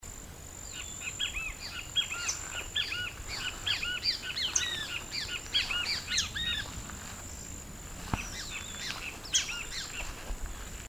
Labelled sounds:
Great Kiskadee (Pitangus sulphuratus)
- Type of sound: song
- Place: Finca Las Pampas, Municipio San Martin (meta), Colombia
- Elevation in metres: 500
- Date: 2011-12-16 08:00